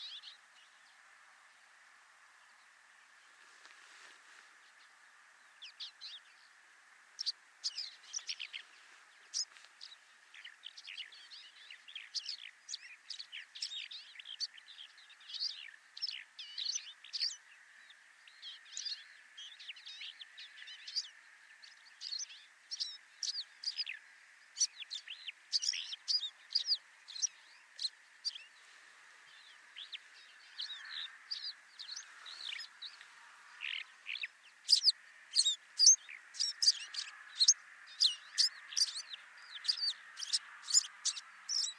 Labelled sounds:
Rufous-necked Snowfinch (Pyrgilauda ruficollis)
- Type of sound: song